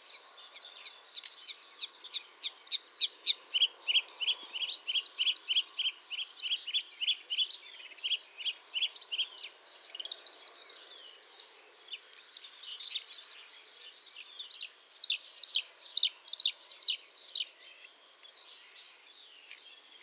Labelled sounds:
Bluethroat (Luscinia svecica)
- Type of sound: song